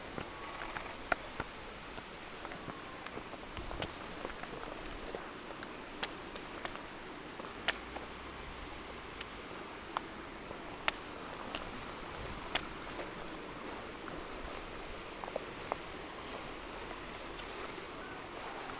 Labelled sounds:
Coppery-headed Emerald (Microchera cupreiceps)
- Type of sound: call, song
- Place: Hotel Quetilales, Costa Rica
- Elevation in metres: 1250
- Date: 2020-03-10 13:00